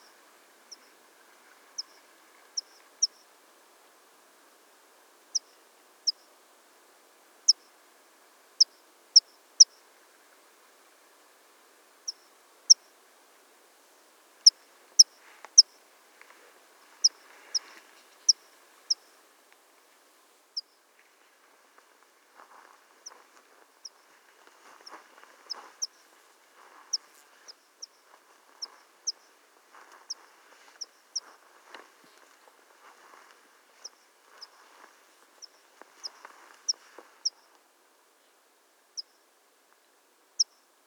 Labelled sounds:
Water Pipit (Anthus spinoletta)
- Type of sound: alarm call